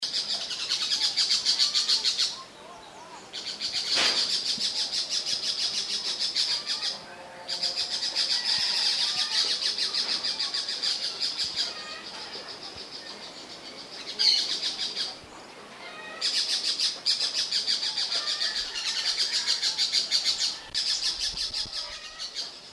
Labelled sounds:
Orange-chinned Parakeet (Brotogeris jugularis)
- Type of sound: call
- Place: Chinandega, Chinandega, Nicaragua
- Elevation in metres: 60
- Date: 2015-10-03 07:00